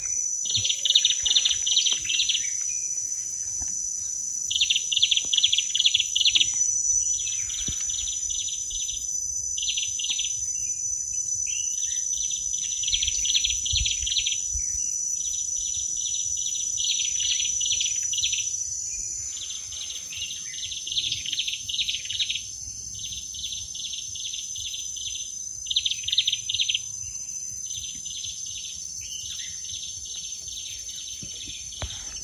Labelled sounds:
Mountain Masked Apalis (Apalis personata)
- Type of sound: call
- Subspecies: personata
- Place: School Trail, Ruhija, Bwindi Impenetrable Forest, Uganda
- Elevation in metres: 2300
- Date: 2022-07-17 15:45